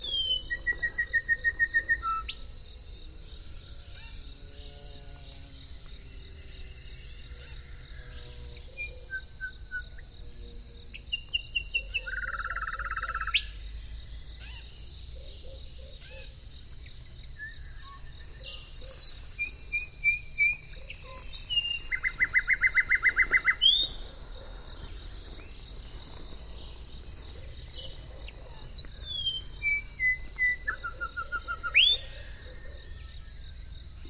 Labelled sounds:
Banded Wren (Thryophilus pleurostictus)
- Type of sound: song
- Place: Maninalcingo. entre Ahuehuetltlan y Piaxtla, Puebla, Mexico
- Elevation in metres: 1500
- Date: 2016-07-16 07:30